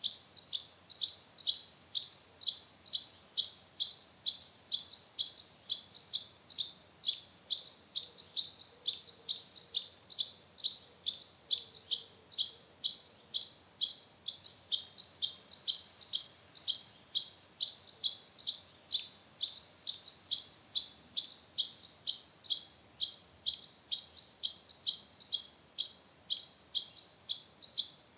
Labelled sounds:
European Pied Flycatcher (Ficedula hypoleuca)
- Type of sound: alarm call